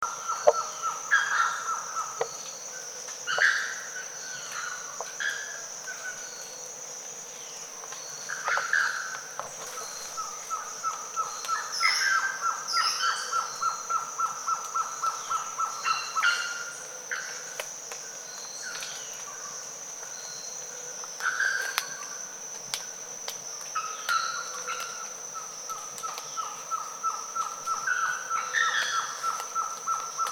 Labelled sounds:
Bare-throated Bellbird (Procnias nudicollis)
- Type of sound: call
- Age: juvenile
- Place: Sucupira - Santa Cruz Cabrália, Bahia, Brazil
- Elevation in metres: 80
- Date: 2017-09-21 06:30
- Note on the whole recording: FCF2315 - Fonoteca Casa da Floresta